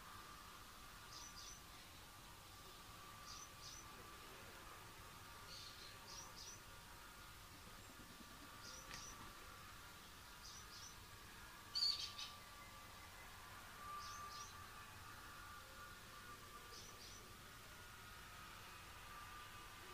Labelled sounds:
Lesser Kestrel (Falco naumanni)